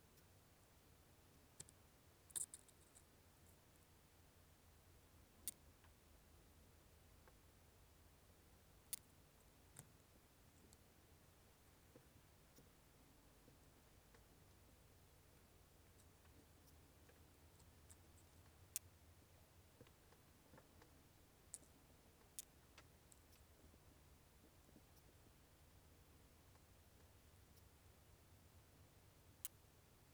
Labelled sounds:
Speckled Bush-cricket (Leptophyes punctatissima)
- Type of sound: calling song